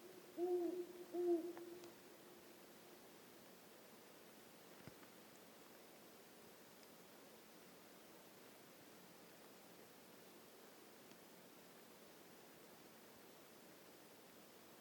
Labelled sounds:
Great Horned Owl (Bubo virginianus)
- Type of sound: song